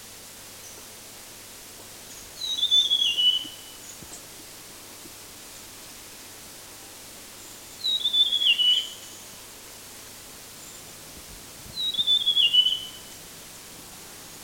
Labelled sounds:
Rufous Sibia (Heterophasia capistrata)